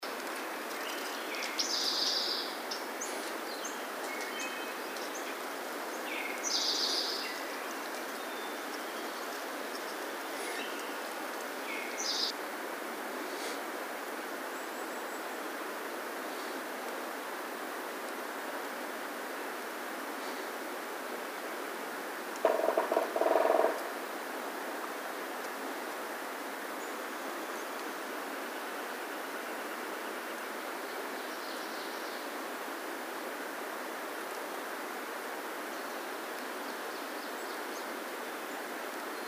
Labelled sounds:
Northern Flicker (Colaptes auratus)
- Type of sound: call, drumming
- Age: adult
- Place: Harmony (near Panama), Chautauqua County, New York, United States
- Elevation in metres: 550
- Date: 2022-05-01 06:00
- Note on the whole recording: Normalized to -3 dB, High pass Filter used@250 hZ